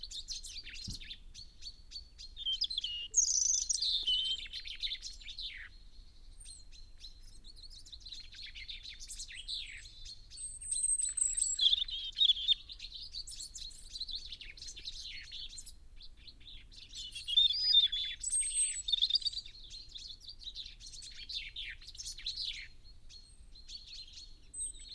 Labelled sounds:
European Robin (Erithacus rubecula)
- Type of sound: song
- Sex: male
- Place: Ryedale District (near West Lutton), North Yorkshire, England, United Kingdom
- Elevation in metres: 100
- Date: 2015-02-15 07:43
- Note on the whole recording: Robin song soundscape ... not filtered ... parabolic